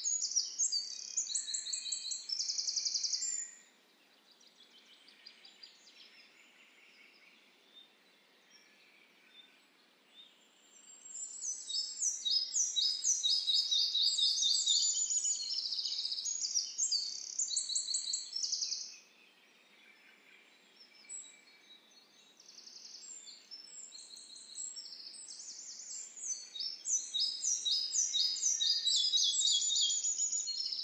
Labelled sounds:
Red-breasted Flycatcher (Ficedula parva)
- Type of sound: song